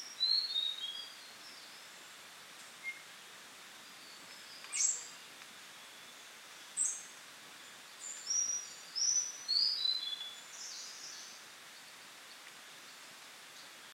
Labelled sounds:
Sulawesi Fantail (Rhipidura teysmanni)